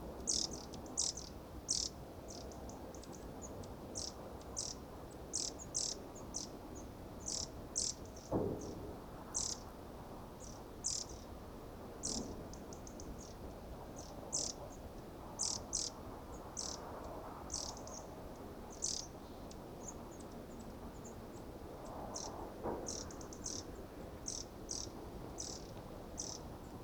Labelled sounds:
Long-tailed Tit (Aegithalos caudatus)
- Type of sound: call